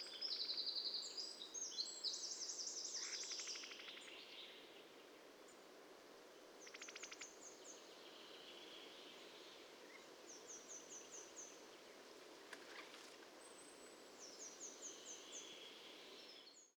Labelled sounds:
Hazel Grouse (Tetrastes bonasia)
- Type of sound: alarm call